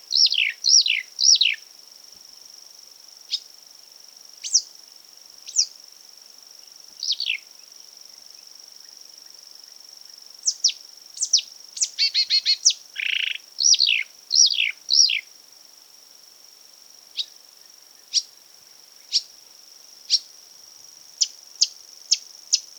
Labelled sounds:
Marsh Warbler (Acrocephalus palustris)
- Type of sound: song